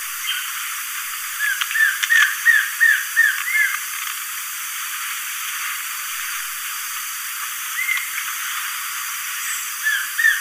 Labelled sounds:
White-bearded Antshrike (Biatas nigropectus)
- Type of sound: song